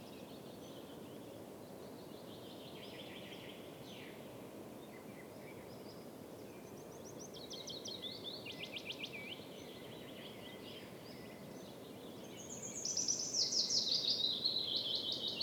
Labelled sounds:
Willow Warbler (Phylloscopus trochilus)
- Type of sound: song